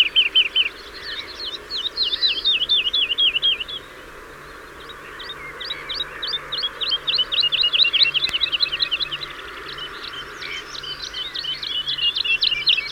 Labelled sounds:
Woodlark (Lullula arborea)
- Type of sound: song